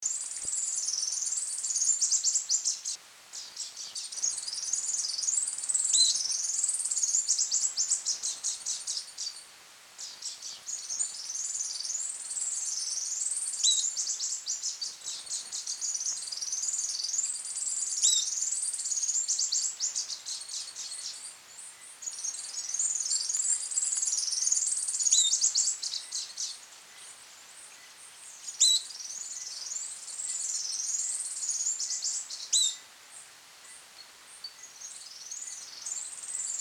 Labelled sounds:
Citrine Warbler (Myiothlypis luteoviridis)
- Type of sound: song
- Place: Chuspipata, La Paz, Bolivia
- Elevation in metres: 2950
- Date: 1991-12-28 11:30